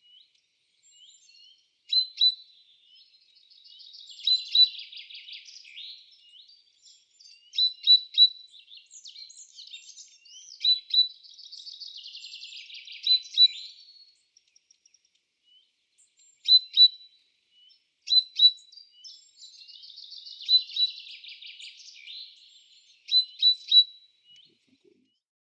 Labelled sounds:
Great Tit (Parus major)